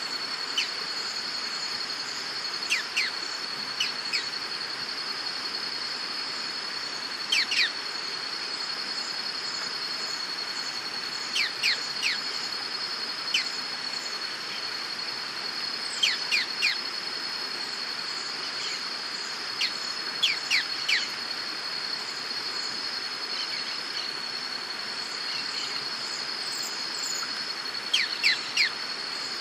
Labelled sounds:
Pearly-vented Tody-Tyrant (Hemitriccus margaritaceiventer)
- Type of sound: call
- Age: adult
- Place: Monte Alegre, Comunidade Tinguizal Kalunga, Goiás, Brazil
- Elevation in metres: 460
- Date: 2023-03-25 6:12
- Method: in the hand